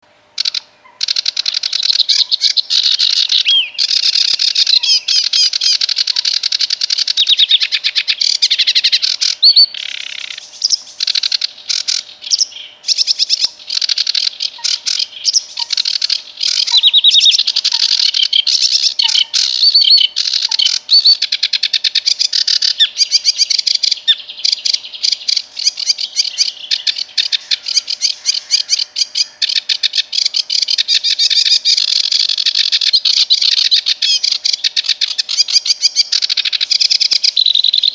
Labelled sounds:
Sedge Warbler (Acrocephalus schoenobaenus)
- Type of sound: song
- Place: Laitiala, Hollola, Finland
- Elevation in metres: 80
- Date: 1985-06-16
- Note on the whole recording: Three birds singing in the reed